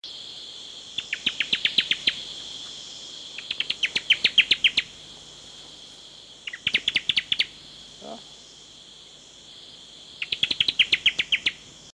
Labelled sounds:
Common Newtonia (Newtonia brunneicauda)
- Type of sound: song
- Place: Ampijoroa Station, Ankarafonsika NP, Mahajanga Prov., Madagascar
- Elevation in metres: 320
- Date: 2001-11-13